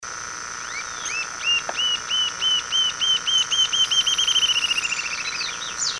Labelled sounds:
Rufous-tailed Jacamar (Galbula ruficauda)
- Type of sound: song
- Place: São José da Barra, MG, Brazil
- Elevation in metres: 920